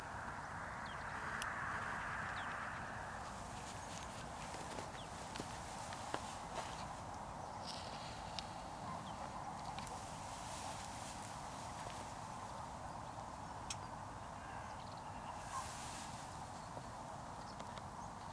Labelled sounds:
Lapland Longspur (Calcarius lapponicus)
- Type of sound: flight call
- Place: Pecq, Hainaut, Wallonie, Belgium
- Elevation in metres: 50
- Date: 2020-09-21 08:00